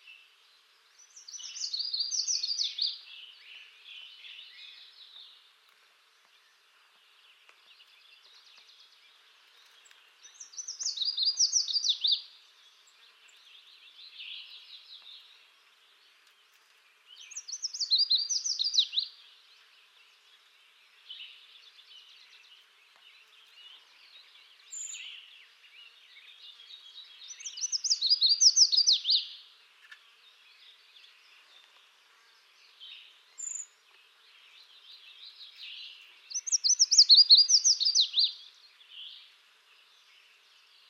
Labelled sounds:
Red-faced Warbler (Cardellina rubrifrons)
- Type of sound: song